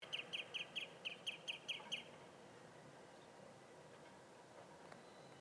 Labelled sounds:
Common Redshank (Tringa totanus)
- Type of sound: call
- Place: Great Britain (near Stonehaven), Aberdeenshire, Scotland, United Kingdom
- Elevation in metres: 10
- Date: 2019-08-19 12:30
- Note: Calls from bird in harbour